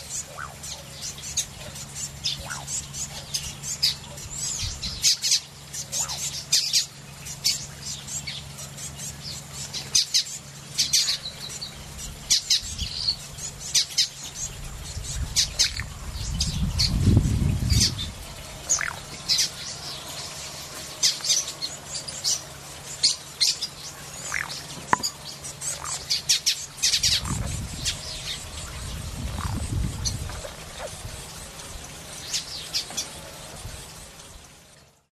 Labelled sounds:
Croaking Ground Dove (Columbina cruziana)
- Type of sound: song